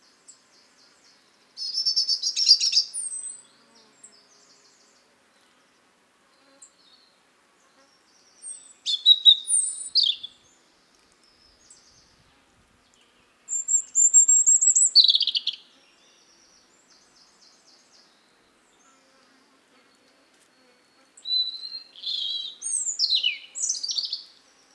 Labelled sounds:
European Robin (Erithacus rubecula)
- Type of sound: song